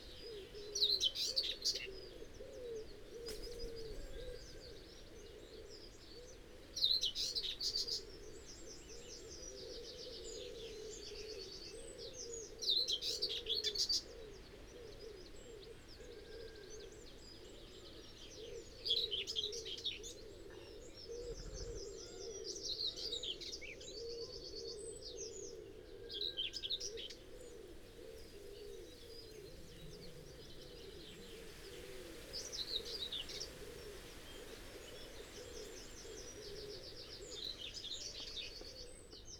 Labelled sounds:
Common Whitethroat (Curruca communis)
- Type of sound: song